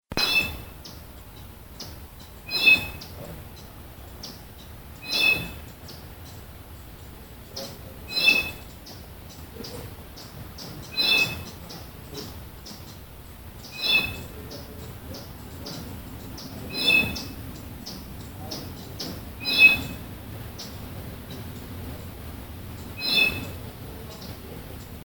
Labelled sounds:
Brown-backed Solitaire (Myadestes occidentalis)
- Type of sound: call
- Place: Parque Nacional Los Volcanes-Sector Cerro Verde, Santa Ana., El Salvador
- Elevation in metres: 2000
- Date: 2014-10-31 05:00